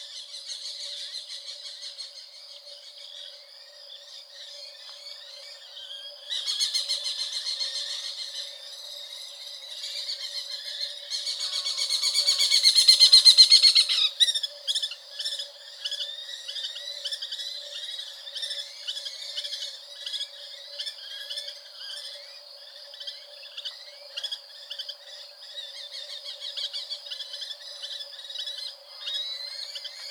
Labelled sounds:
Red-footed Falcon (Falco vespertinus)